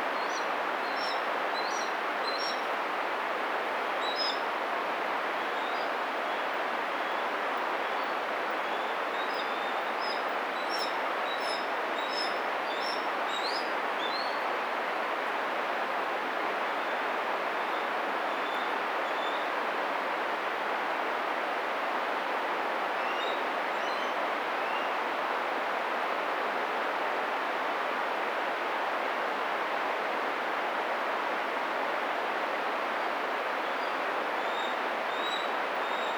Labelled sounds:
Harris's Hawk (Parabuteo unicinctus)